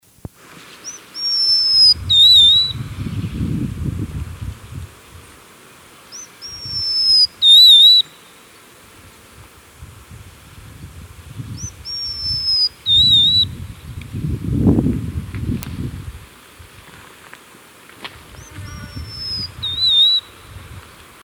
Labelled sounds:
Buff-breasted Mountain Tanager (Dubusia taeniata)
- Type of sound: song
- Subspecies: taeniata
- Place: Zamora-Chinchipe: near Bestión, Ecuador
- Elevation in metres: 3075
- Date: 1992-11-02 07:50